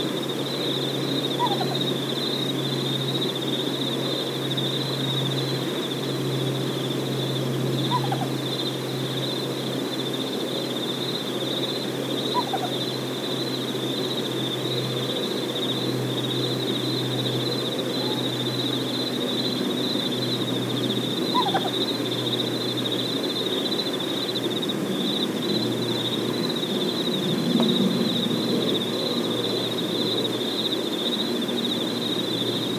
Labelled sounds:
Western Screech Owl (Megascops kennicottii)
- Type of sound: begging call, call, song
- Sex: female, male
- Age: adult
- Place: Rubio Canyon, Altadena, San Gabriel Mountains, Los Angeles County, California, United States
- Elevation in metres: 550
- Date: 2020-03-31 20:03
- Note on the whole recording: Female solicitation (and/or begging) calls Occasional male bouncing ball calls. Recorded at dusk in a deep canyon with canyon live oak, California Bay, bigleaf maple, and chaparral. Only about 100 meters from some houses with occasional human voices. Equipment: Sony PCM-M10, Sennheiser ME62, and a Telinga 22 inch parabola hand-held. Edits: trimmed and normalized to -3 dB